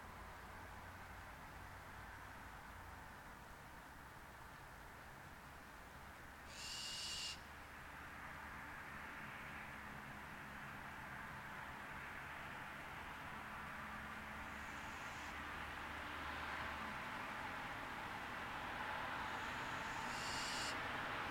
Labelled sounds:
Western Barn Owl (Tyto alba)
- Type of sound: begging call